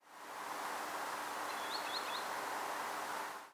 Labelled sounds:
Green Sandpiper (Tringa ochropus)
- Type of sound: nocturnal flight call
- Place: Tartu, Tartu City, Tartu maakond, Estonia
- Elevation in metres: 70
- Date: 2020-04-19 22:30